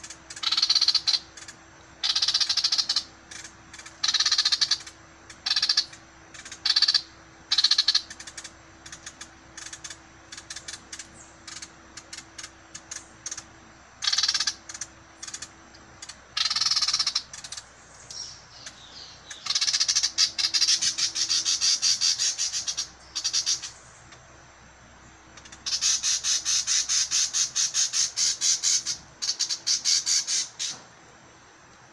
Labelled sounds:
Bay Wren (Cantorchilus nigricapillus)
- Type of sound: call